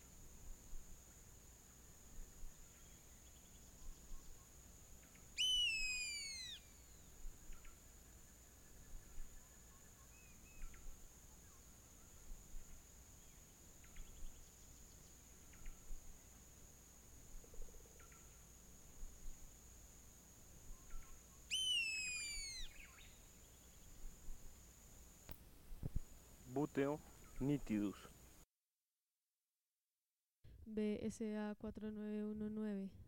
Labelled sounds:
Grey-lined Hawk (Buteo nitidus)
- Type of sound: call